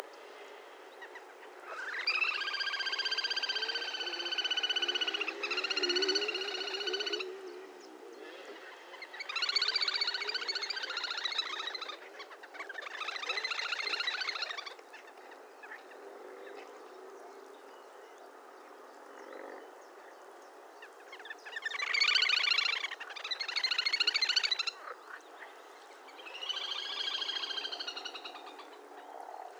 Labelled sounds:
Little Grebe (Tachybaptus ruficollis)
- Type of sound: call
- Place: Chemin du Hibou (near Sandouville), Seine-Maritime, Normandy, France
- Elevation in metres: 0
- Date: 2024-04-12 18:14